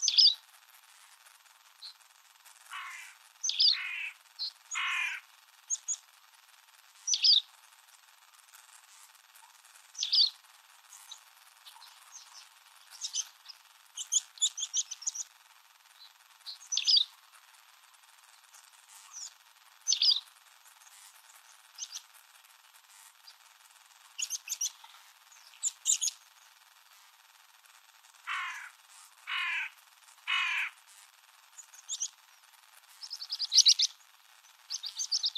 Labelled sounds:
White Wagtail (Motacilla alba)